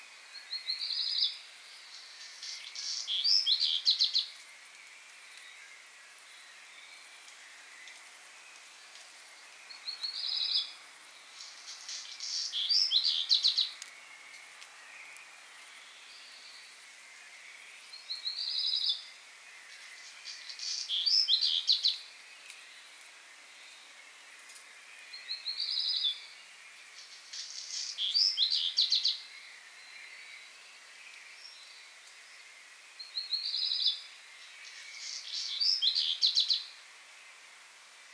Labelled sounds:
Black Redstart (Phoenicurus ochruros)
- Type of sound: song
- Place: Rougon, Alpes-de-Haute-Provence, Provence-Alpes-Côte d'Azur, France
- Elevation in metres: 1100
- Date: 2019-07-06 05:30